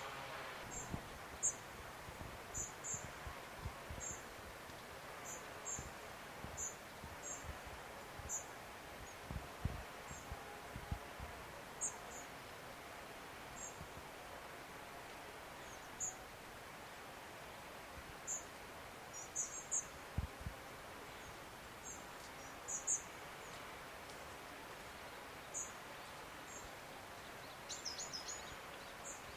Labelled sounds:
Spotted Flycatcher (Muscicapa striata)
- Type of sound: call